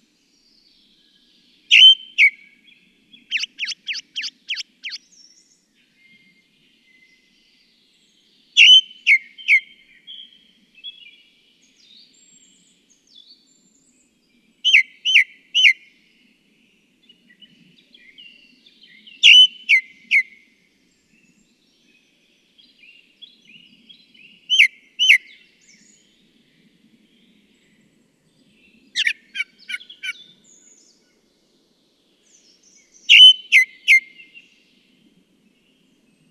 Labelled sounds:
Ring Ouzel (Turdus torquatus)
- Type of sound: song